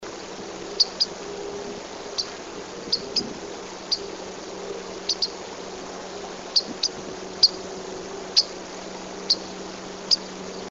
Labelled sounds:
Blue Grosbeak (Passerina caerulea)
- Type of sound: call
- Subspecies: caerulea
- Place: Kingston Steam Plant, Roane co, Tennessee, United States
- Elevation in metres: 125
- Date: 2008-05-07